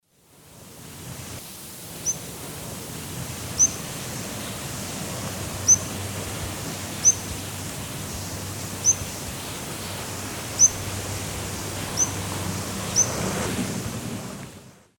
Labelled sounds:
Green-backed Hillstar (Urochroa leucura)
- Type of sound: call
- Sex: female
- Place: Napo: Cascada San Rafael (Coca Falls), Ecuador
- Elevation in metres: 1200